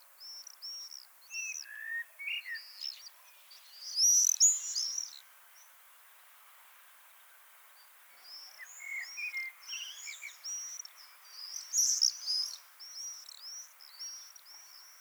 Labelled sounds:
Common Swift (Apus apus)
- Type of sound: flight call